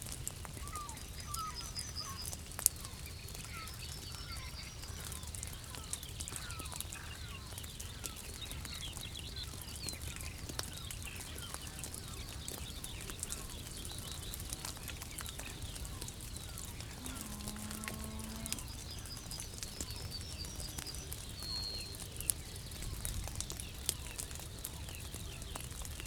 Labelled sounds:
Vega Gull (Larus vegae)
- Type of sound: flight call, nocturnal flight call, song
- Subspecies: mongolicus
- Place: Kabansky District, Buryatiya Republits, Russian Federation
- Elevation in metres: 460
- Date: 2019-06-22 04:00